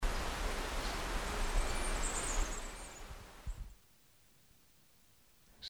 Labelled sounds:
Tourmaline Sunangel (Heliangelus exortis)
- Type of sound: song
- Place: Alrededores de Toche, Cajamarca, Tolima, Colombia
- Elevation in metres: 2000
- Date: 1998-08-18 07:25